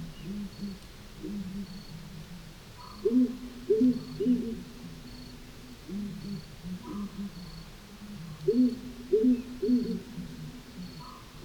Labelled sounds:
Southern Ground Hornbill (Bucorvus leadbeateri)
- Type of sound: song